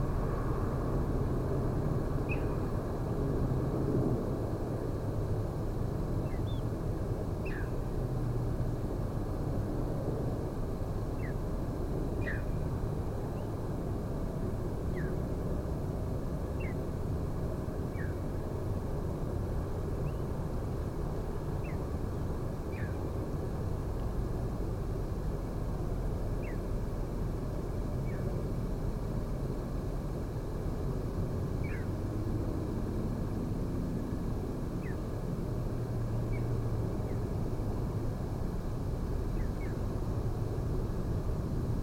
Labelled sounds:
Green Heron (Butorides virescens)
- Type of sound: nocturnal flight call
- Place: Cavan-Monaghan (near Millbrook), Peterborough County, Ontario, Canada
- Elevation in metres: 240
- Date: 2021-09-28 20:00
- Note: Green Heron(s) migrating overhead, NFC monitoring station